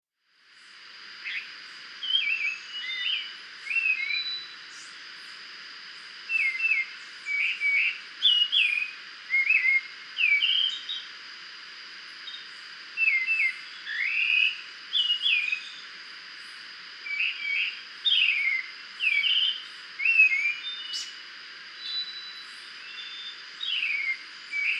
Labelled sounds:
Pale-vented Thrush (Turdus obsoletus)
- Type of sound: song
- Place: Tapantí NP, Cartago, Costa Rica
- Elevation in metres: 1250
- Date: 2010-03-16 16:45
- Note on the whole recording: (Background: Black-faced Solitaire)